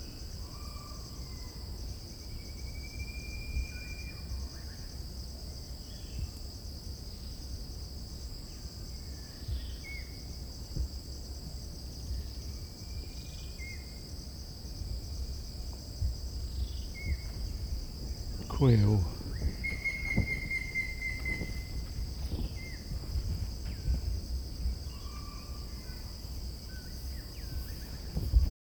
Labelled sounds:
Grey-headed Woodpecker (Picus canus)
- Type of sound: song